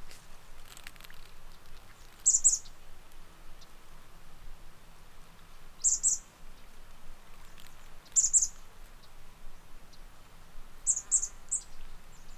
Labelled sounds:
Chestnut-backed Chickadee (Poecile rufescens)
- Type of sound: call